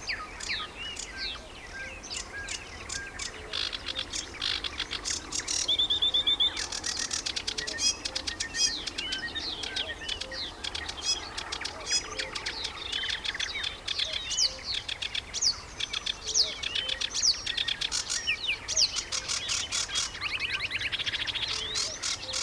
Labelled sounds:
Sedge Warbler (Acrocephalus schoenobaenus)
- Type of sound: song